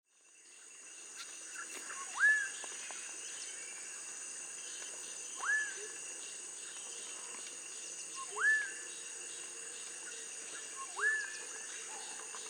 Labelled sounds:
Western Oriole (Oriolus brachyrynchus)
- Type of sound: song
- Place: Abrafo forest, Ghana
- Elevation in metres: 190
- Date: 2017-11-10 08:11